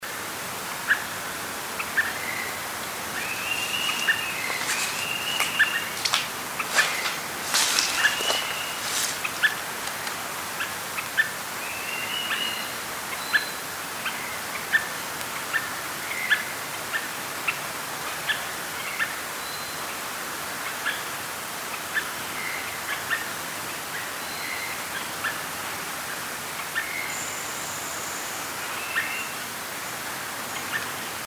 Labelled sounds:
Shear-tailed Grey Tyrant (Muscipipra vetula)
- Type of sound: song
- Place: Itatiaia National Park. Três Picos trail, Brazil
- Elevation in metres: 2300
- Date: 1998-06-27 07:06